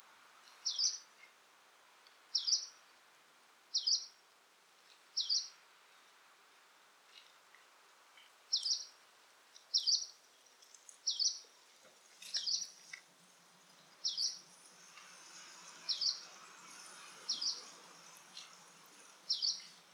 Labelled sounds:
Hume's Leaf Warbler (Phylloscopus humei)
- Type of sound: call
- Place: Rheingau-Taunus-Kreis (near Walluf), Darmstadt, Hessen, Germany
- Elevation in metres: 100
- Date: 2019-12-08 13:00